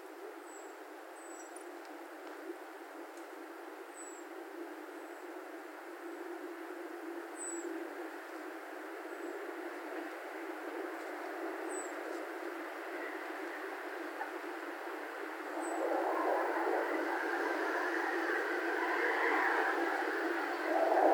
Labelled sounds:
Common Blackbird (Turdus merula)
- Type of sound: call